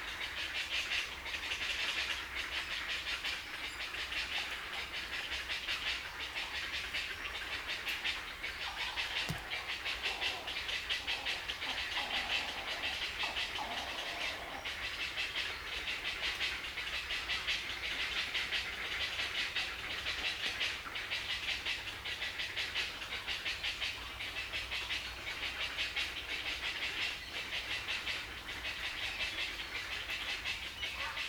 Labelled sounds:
Grey Heron (Ardea cinerea)